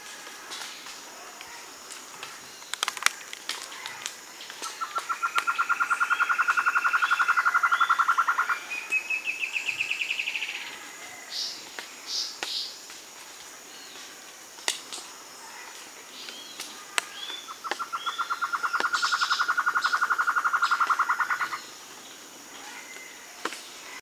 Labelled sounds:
Amazonian Antshrike (Thamnophilus amazonicus)
- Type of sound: song